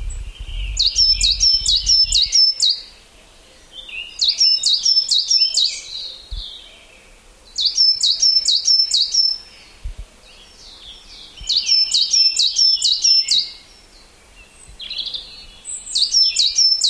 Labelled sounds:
Coal Tit (Periparus ater)